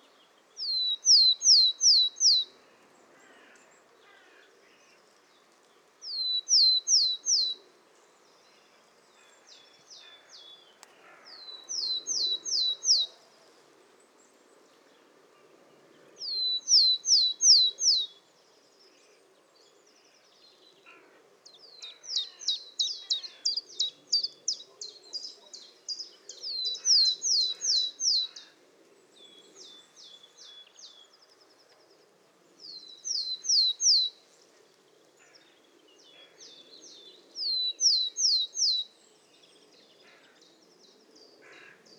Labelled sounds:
Willow Tit (Poecile montanus)
- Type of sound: song